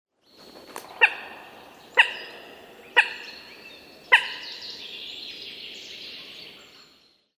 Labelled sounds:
Northern Goshawk (Accipiter gentilis)
- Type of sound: call, song
- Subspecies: gentilis
- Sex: male
- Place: Gmina Leszno (near Leszno), Powiat warszawski zachodni, mazowieckie, Poland
- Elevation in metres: 90
- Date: 2021-03-24 12:00
- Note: advertising call of male to the female to nest